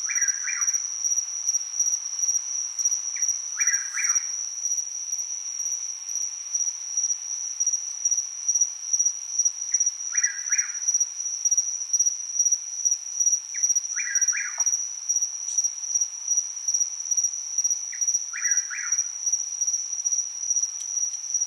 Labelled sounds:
Chuck-will's-widow (Antrostomus carolinensis)
- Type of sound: song